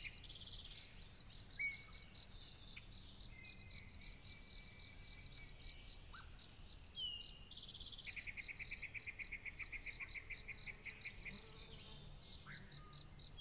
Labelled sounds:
Blue-winged Warbler (Vermivora cyanoptera)
- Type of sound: song